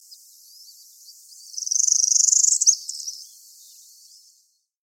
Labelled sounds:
Northern Parula (Setophaga americana)
- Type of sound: song
- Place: Norfolk County, Ontario, Canada
- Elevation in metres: 160